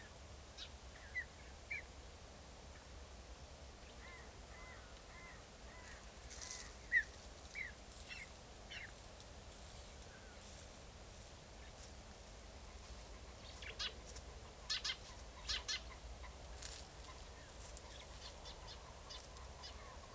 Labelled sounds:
Common Pheasant (Phasianus colchicus)